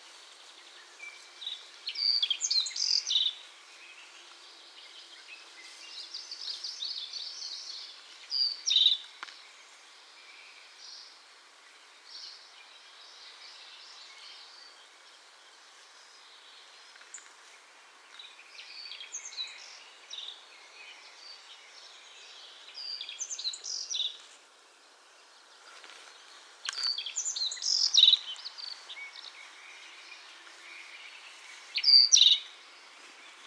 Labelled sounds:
Black-faced Bunting (Emberiza spodocephala)
- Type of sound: flight call, song
- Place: Bol'shaya Rechka, Irkutsky District, Irkutskaya oblast', Russian Federation
- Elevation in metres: 460
- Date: 2019-06-18 11:00